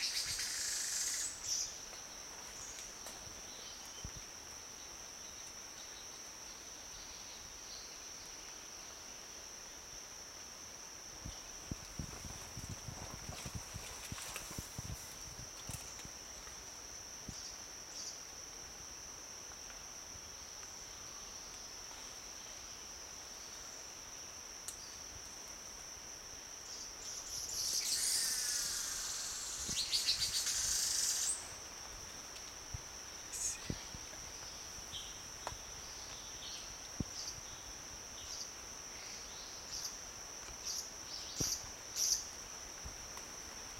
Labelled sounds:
Giant Weaver (Ploceus grandis)
- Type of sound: song